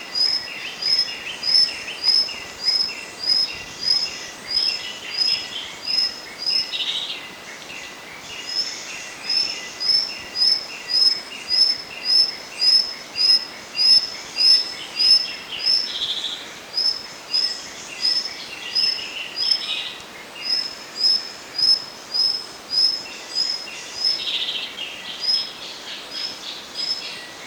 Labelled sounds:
Palawan Flycatcher (Ficedula platenae)
- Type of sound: song